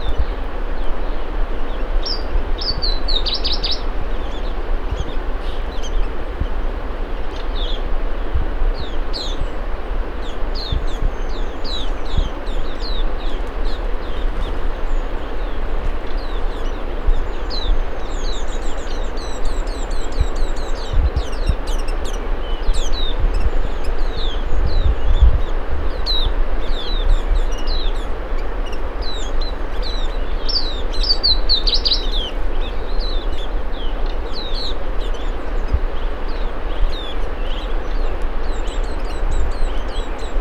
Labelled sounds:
Barratt's Warbler (Bradypterus barratti)
- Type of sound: call
- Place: Gaints Castle Game Reserve, uMgungundlovu District Municipality, KwaZulu-Natal, South Africa
- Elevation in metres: 1700
- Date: 2024-03-20 08:00